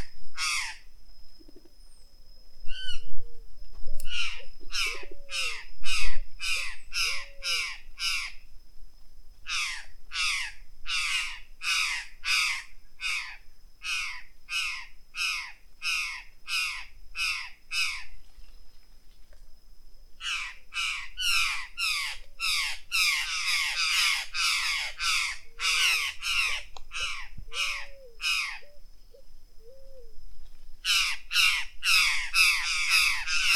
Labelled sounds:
Curl-crested Jay (Cyanocorax cristatellus)